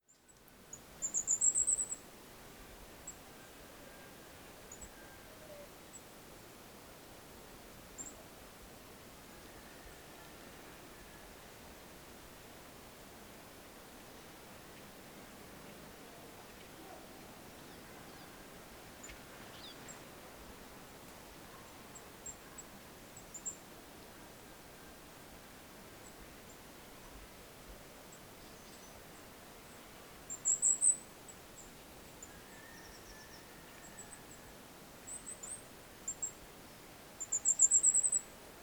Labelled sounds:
Common Firecrest (Regulus ignicapilla)
- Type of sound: call
- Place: Djebel Statir, Ghardimaou, Jendouba, Tunisia
- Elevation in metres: 1000
- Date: 2015-11-13 16:45